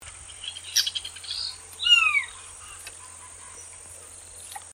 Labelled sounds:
Crane Hawk (Geranospiza caerulescens)
- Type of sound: call
- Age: adult
- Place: Porto Jofre, Poconé, Mato Grosso, Brazil
- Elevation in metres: 110
- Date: 2023-09-18 09:30
- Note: About 20m away along river